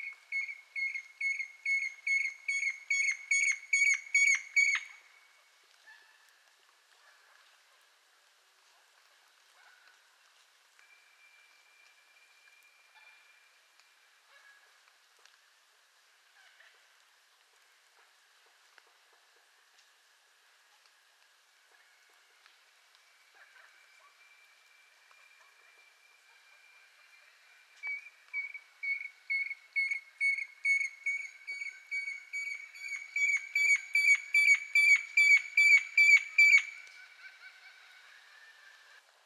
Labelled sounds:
Eared Quetzal (Euptilotis neoxenus)
- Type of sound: song